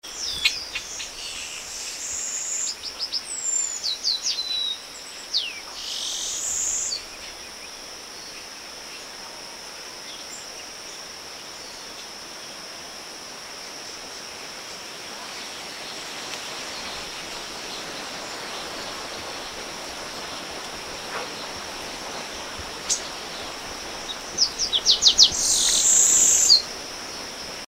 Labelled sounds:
Bannerman's Weaver (Ploceus bannermani)
- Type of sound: song
- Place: Lake Awing, Bamenda Highlands, Cameroon
- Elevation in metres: 2100
- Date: 2012-04-06
- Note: A lone male singing from the edge of a forest patch